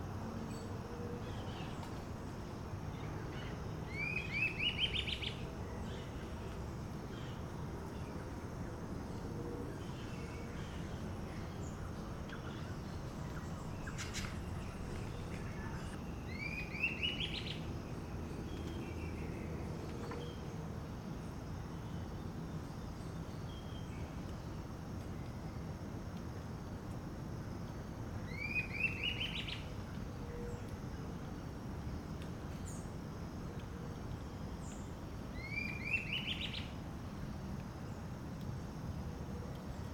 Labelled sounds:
Red-billed Scythebill (Campylorhamphus trochilirostris)
- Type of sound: song